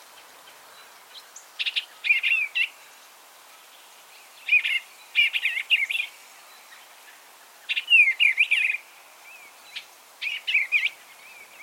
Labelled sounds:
Eastern Bluebird (Sialia sialis)
- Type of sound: song